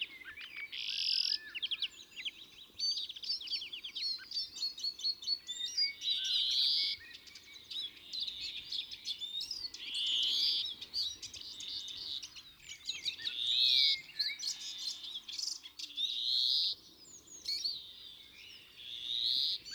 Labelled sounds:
European Greenfinch (Chloris chloris)
- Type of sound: song